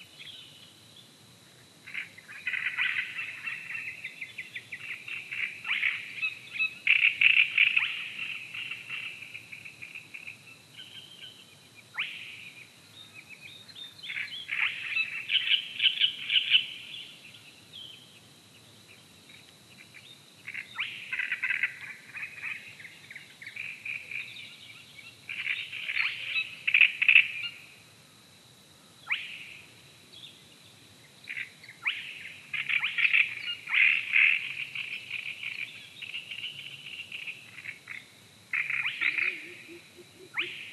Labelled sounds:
Great Reed Warbler (Acrocephalus arundinaceus)
- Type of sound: song